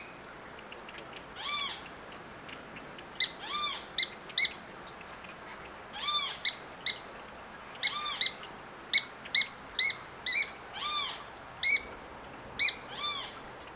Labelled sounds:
Couch's Kingbird (Tyrannus couchii)
- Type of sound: call